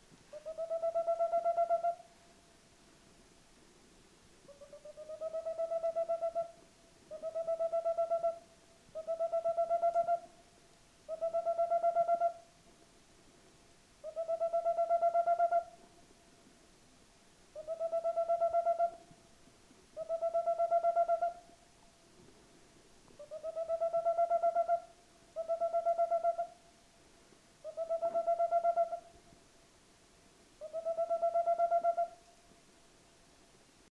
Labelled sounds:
Boreal Owl (Aegolius funereus)
- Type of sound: song